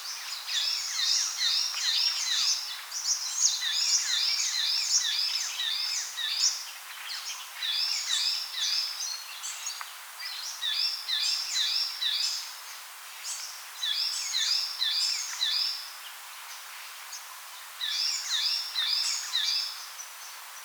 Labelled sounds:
Red-capped Forest Warbler (Artisornis metopias)
- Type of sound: call
- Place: Dibililo camp, Mafwemiro forest, Mpwapwa, Dodoma Region, Tanzania
- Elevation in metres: 1972
- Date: 2019-06-07 10:21